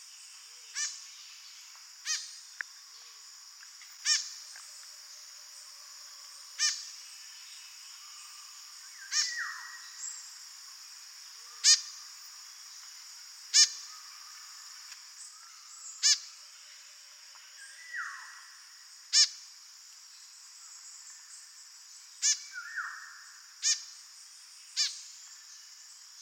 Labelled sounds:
Visayan Blue Fantail (Rhipidura samarensis)
- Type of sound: call
- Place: Rajah Sikatuna NP, Bohol, Philippines
- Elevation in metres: 380
- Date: 2016-05-22 07:30